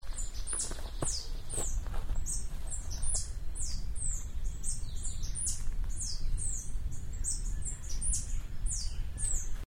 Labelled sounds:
Grey-browed Brushfinch (Arremon assimilis)
- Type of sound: song
- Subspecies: larensis
- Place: Ocaña, Agua de la Virgen, Cerro de la virgen, Norte de Santander, Colombia
- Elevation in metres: 1600
- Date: 2013-06-21 06:00